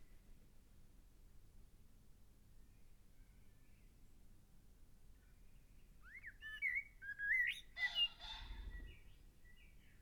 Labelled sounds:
Common Blackbird (Turdus merula)
- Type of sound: song